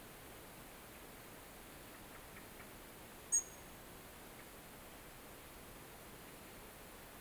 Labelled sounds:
European Robin (Erithacus rubecula)
- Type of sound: call
- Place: Dubrava, Brescki rajon, Brest Region, Belarus
- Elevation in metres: 160
- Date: 2021-09-26 06:47